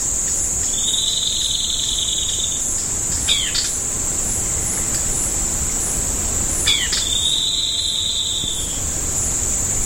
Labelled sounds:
Scalloped Antbird (Myrmoderus ruficauda)
- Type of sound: song
- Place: Timbaúba, Pernambuco, Brazil
- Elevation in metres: 440
- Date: 2012-04-14 14:16